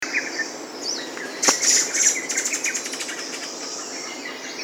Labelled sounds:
Izu Thrush (Turdus celaenops)
- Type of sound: call
- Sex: female
- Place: Miyake-jima, lakeside (2), Japan
- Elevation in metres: 60
- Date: 2013-06-19 07:25
- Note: Probably an alarm call